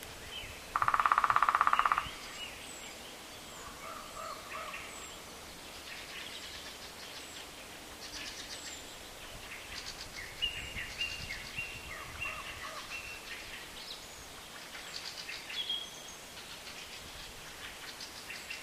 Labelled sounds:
Lesser Spotted Woodpecker (Dryobates minor)
- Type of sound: drumming
- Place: Åsmundgården, Östersund, Jämtland County, Sweden
- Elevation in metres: 360
- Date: 2013-05-13 08:45